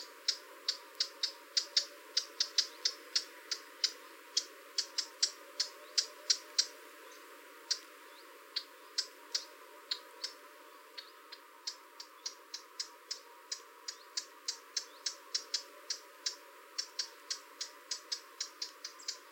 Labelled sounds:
Eurasian Blackcap (Sylvia atricapilla)